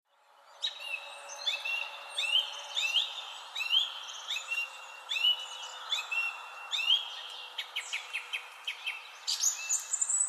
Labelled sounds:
Song Thrush (Turdus philomelos)
- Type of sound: song
- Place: Margem do Rio Minho, Vila Nova de Cerveira, Viana do Castelo, Portugal
- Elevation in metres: 0
- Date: 2020-02-15 06:57